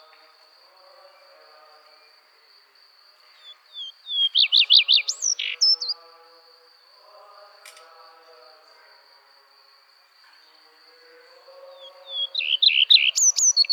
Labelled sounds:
Common Redstart (Phoenicurus phoenicurus)
- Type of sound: song